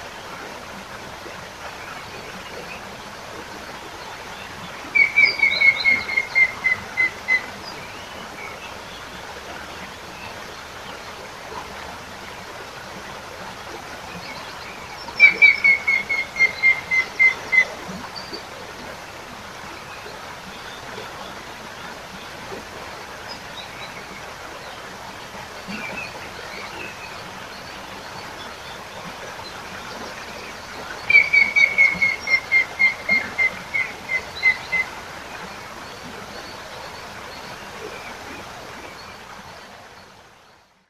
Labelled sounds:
Grey-headed Woodpecker (Picus canus)
- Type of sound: song